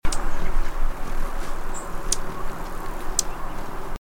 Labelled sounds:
Anna's Hummingbird (Calypte anna)
- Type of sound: call
- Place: Swan Lake, Victoria, Vancouver Island, BC, Canada
- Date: 2012-09-09 07:55